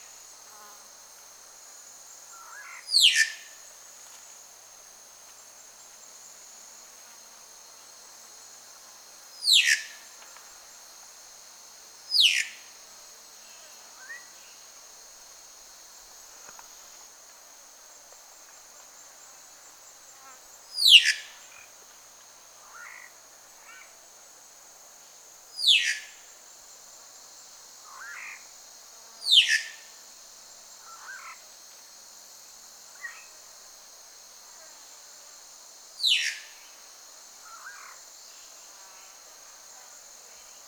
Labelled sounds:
Long-tailed Myna (Mino kreffti)
- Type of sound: call